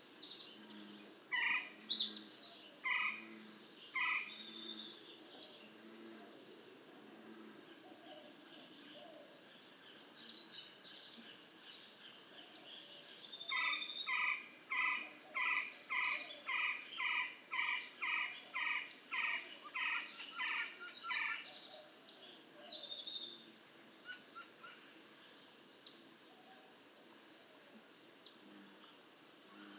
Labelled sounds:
Gila Woodpecker (Melanerpes uropygialis)